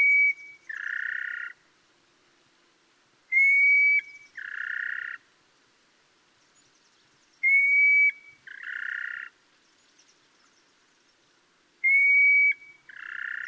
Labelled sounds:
Muisca Antpitta (Grallaria rufula)